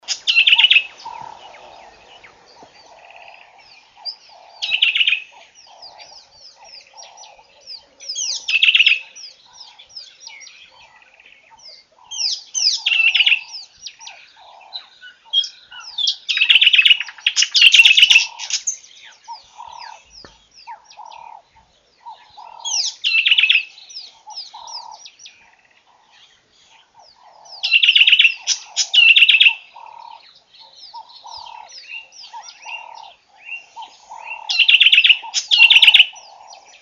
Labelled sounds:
Rattling Cisticola (Cisticola chiniana)
- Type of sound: song
- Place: South Luangwa National Park Home, Zambia
- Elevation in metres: 510
- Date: 2006-02-01 06:00
- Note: Different dialect